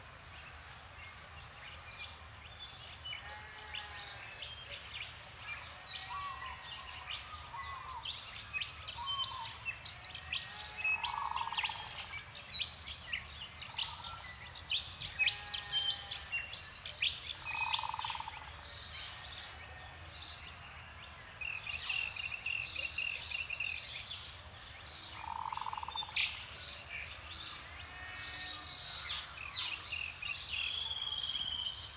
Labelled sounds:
Rufous Songlark (Cincloramphus mathewsi)
- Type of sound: song
- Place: Wilmington, District Council of Mount Remarkable, South Australia, Australia
- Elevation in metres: 300
- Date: 2022-10-29 06:30
- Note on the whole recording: More of a dawn soundscape, but the Rufous Songlark singing is quite unmistakeable